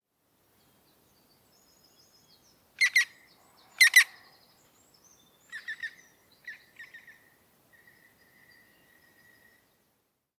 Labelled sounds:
European Green Woodpecker (Picus viridis)
- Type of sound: flight call
- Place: Nordvik, Bergen, Vestland, Norway
- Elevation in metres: 20
- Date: 2021-08-11 06:00